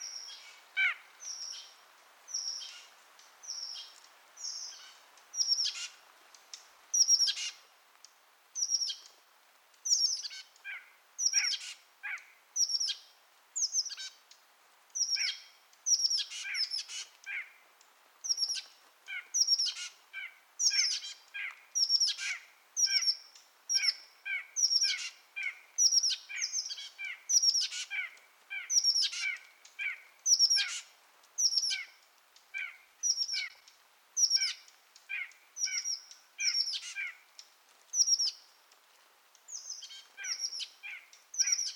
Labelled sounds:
White-breasted Nuthatch (Sitta carolinensis)
- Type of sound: call